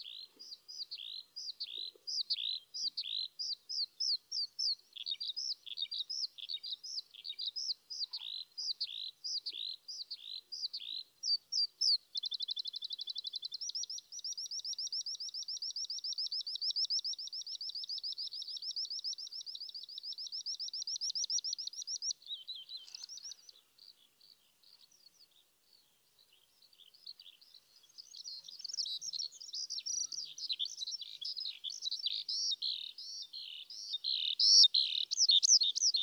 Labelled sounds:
Oriental Skylark (Alauda gulgula)
- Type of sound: song